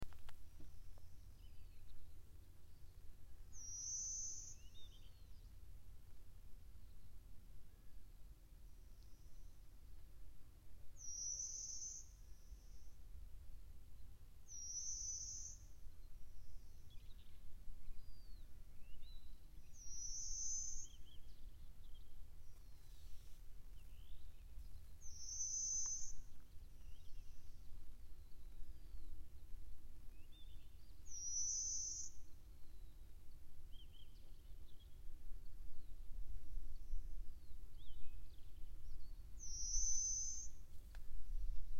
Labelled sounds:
Pale Rockfinch (Carpospiza brachydactyla)
- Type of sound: song
- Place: Fars Province, Iran
- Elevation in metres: 1600
- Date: 2019-04-18 09:06
- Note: Recording not modified. Habitat: semidesert dominated by Zygophyllum (prime Iranian Groundjay habitat) next to a rocky ridge. The bird was singing from the top of a Zygophyllum bush